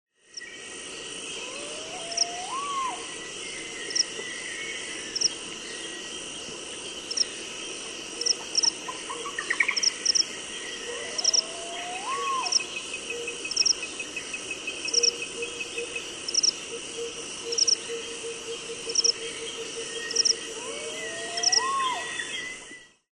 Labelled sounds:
White-crested Hornbill (Horizocerus albocristatus)